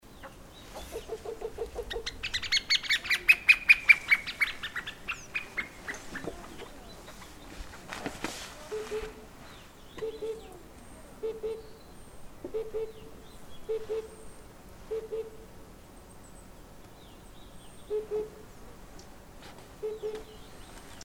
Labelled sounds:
Oriental Cuckoo (Cuculus optatus)
- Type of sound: song
- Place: Yushan National Park, Taiwan
- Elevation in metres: 2995
- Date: 2011-06-10 11:00
- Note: a loud 'beep-beep-beep...' call, given by possibly a different individual from XC96696, while there are at least 3 birds singing+calling+chasing around